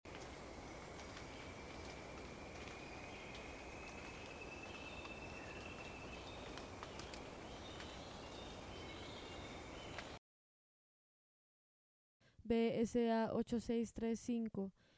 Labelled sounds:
Tyrannine Woodcreeper (Dendrocincla tyrannina)
- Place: Vereda Carrizal, Sisavita, Colombia
- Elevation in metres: 2400
- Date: 2002-03-21